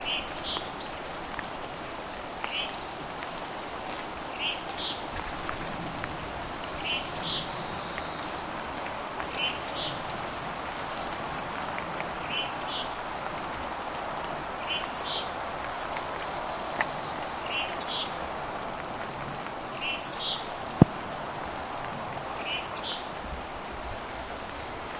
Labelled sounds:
Black-capped Chickadee (Poecile atricapillus)
- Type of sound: call
- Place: Torsey Pond Nature Preserve, Readfield, Kennebec County, Maine, United States
- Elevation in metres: 100
- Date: 2016-06-16 10:07
- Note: Recorded in a wet, mixed northern hardwood forest shortly after light rain. Recorded at a range of about 25 meters. Equipment: Sony PCM-M10 and a Sennheiser ME67. Edits to the file: trimmed and normalized to -3 dB